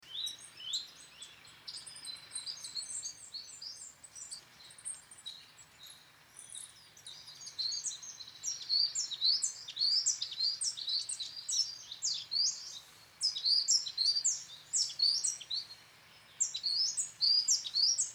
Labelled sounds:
Yellow-bellied Tit (Pardaliparus venustulus)
- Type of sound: song
- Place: Yexie, Songjiang, Shanghai, China
- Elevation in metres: 0
- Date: 2021-03-13 09:42